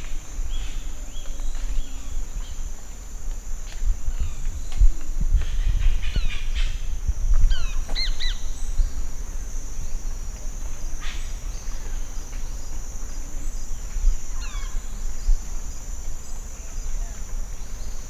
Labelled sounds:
Dusky-chested Flycatcher (Myiozetetes luteiventris)